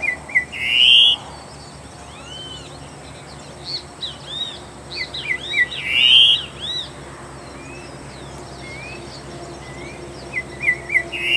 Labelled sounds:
Blue-grey Saltator (Saltator coerulescens)
- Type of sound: song